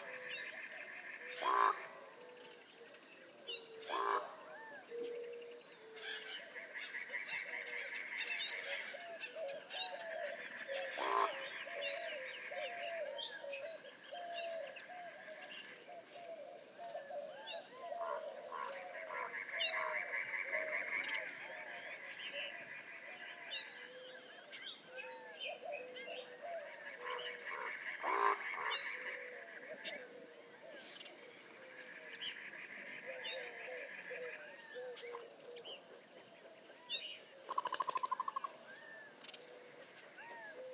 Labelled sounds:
Northern Raven (Corvus corax)
- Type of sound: call